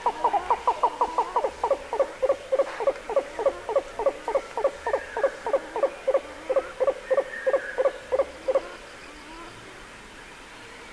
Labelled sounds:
Great Blue Turaco (Corythaeola cristata)
- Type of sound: call
- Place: Kibale Foresst National Park, Bunyoro, Uganda
- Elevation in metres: 1300
- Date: 2018-07-20 00:00